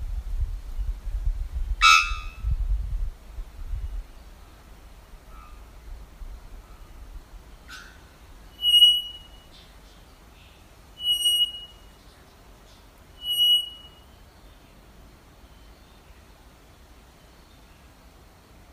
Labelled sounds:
Three-wattled Bellbird (Procnias tricarunculatus)
- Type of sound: song